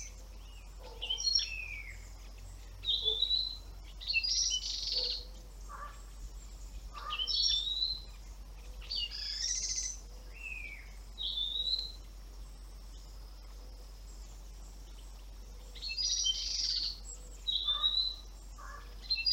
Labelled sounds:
Mountain Tailorbird (Phyllergates cucullatus)